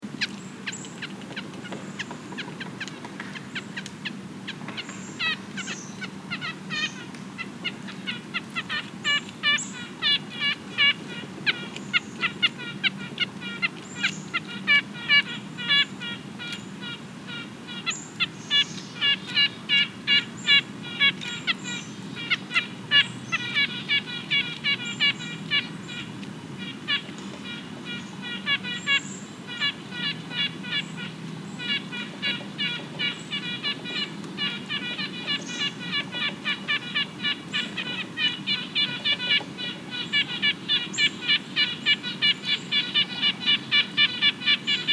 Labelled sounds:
Red-breasted Nuthatch (Sitta canadensis)
- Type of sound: call
- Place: Pawtuckaway State Park (near Nottingham), Rockingham County, New Hampshire, United States
- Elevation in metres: 120
- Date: 2020-12-30 11:00